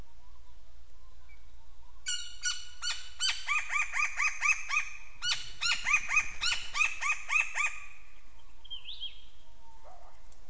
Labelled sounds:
Silver-crowned Friarbird (Philemon argenticeps)
- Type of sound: call
- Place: Kakadu, West Arnhem Shire, Northern Territory [Plot K07], Australia
- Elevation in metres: 40
- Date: 2018-05-05 06:50
- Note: Actually recorded on a 5th day - might have been only site with that. Standard unmusical notes